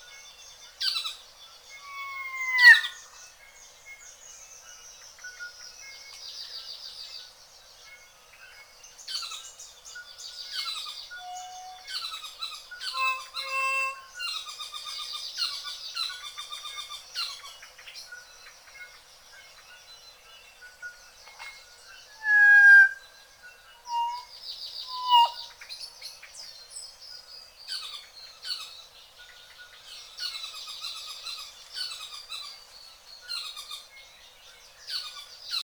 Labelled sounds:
North Island Kokako (Callaeas wilsoni)
- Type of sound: Song